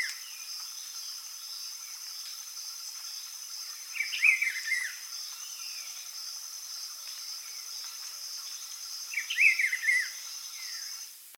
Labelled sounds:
Rufous-browed Peppershrike (Cyclarhis gujanensis)
- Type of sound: song